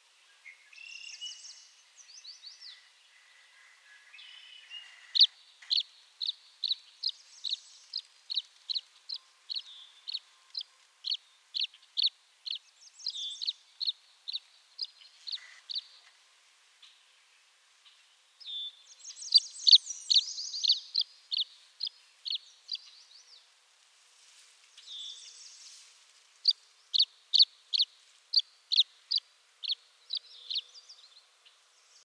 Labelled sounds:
Tree Swallow (Tachycineta bicolor)
- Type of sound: flight call